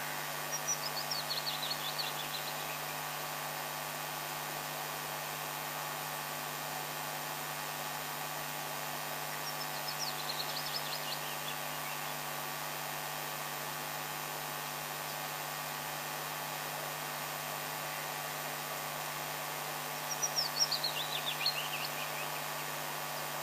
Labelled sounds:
Willow Warbler (Phylloscopus trochilus)
- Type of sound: song, subsong
- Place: Straumsbukta SNI, Norway
- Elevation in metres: 10
- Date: 2014-08-24 04:00
- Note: H4n, Panasonic WM61A capsules PIP in parabola, overnight recording